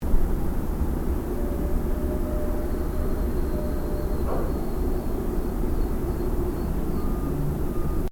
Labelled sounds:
Killdeer (Charadrius vociferus)
- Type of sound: call
- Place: Wood Buffalo (near Fort McMurray), Division No. 16, Alberta, Canada
- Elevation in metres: 260
- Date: 2015-06-08 23:00
- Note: Any help with the main (sort of) screech sound is? Maybe a kestrel?